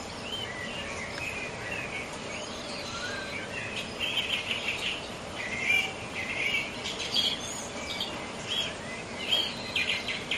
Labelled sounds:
Song Thrush (Turdus philomelos)
- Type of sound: song